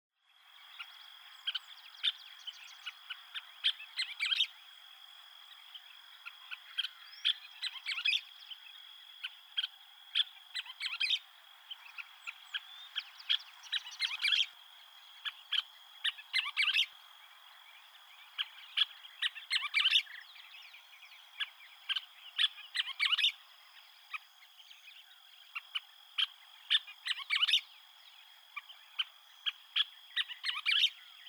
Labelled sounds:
Scissor-tailed Flycatcher (Tyrannus forficatus)
- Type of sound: dawn song
- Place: Falcon County Park (near Falcon State Park), Starr Co, Texas, United States
- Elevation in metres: 100
- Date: 2012-04-10 05:46